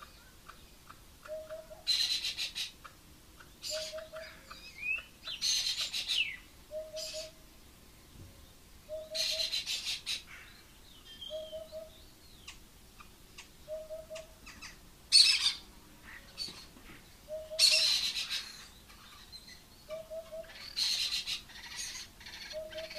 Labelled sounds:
Lesser Kestrel (Falco naumanni)